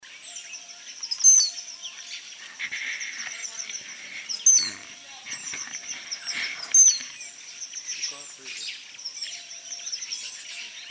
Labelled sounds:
Scaly Chatterer (Argya aylmeri)
- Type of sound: call
- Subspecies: keniana
- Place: Sagala Lodge, Tsavo West, Kenya
- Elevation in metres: 600
- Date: 2018-12-08 06:28